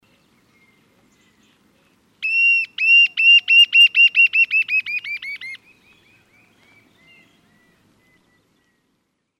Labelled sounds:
Narrow-billed Woodcreeper (Lepidocolaptes angustirostris)
- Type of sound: song
- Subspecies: bivittatus
- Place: Agua Fria Road, Chapada dos Guimaraes, MT, Brazil
- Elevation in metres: 400
- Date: 2000-08-30 07:12
- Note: Cerrado